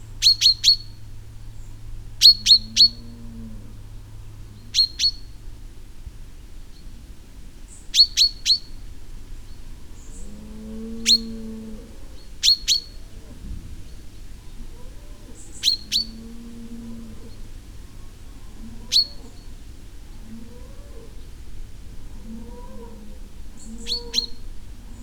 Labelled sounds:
Common Chaffinch (Fringilla coelebs)
- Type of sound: call